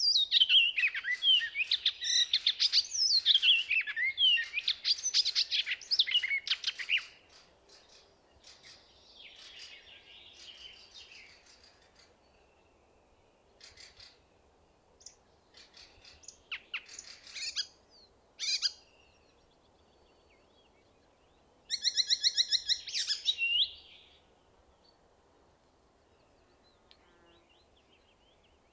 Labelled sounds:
Icterine Warbler (Hippolais icterina)
- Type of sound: song